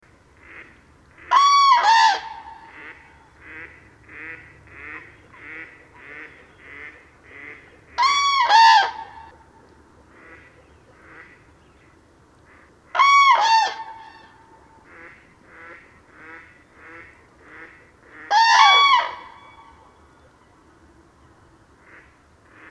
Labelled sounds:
Common Crane (Grus grus)
- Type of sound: call, anxiety call from a breeding pair
- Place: Sweden Hornborgarsjön, Västergötland, Sweden
- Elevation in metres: 120
- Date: 2012-04-30 22:01